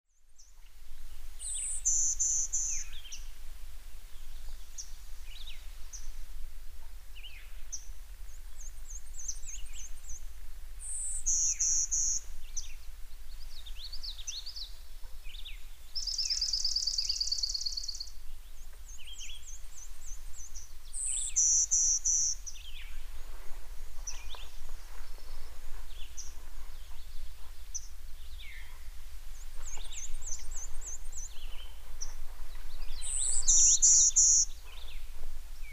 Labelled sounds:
Golden-winged Warbler (Vermivora chrysoptera)
- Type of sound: song
- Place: Sax-Zim Bog, St. Louis Co., Minnesota, United States
- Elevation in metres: 400
- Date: 2021-06-19 07:30